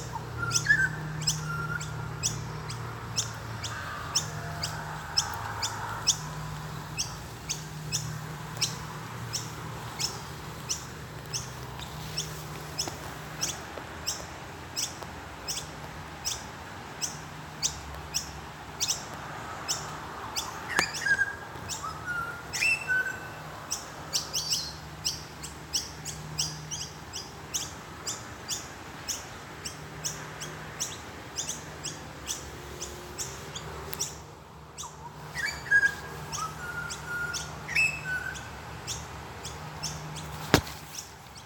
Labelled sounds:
Noisy Miner (Manorina melanocephala)
- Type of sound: begging call